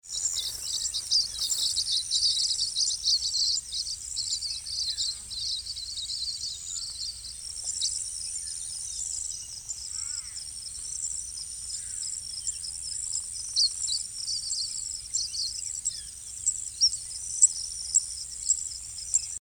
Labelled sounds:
Orange-breasted Waxbill (Amandava subflava)
- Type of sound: call
- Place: Ntanda Cottage, Chingola, Copperbelt Province, Zambia
- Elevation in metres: 1300
- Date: 2024-01-06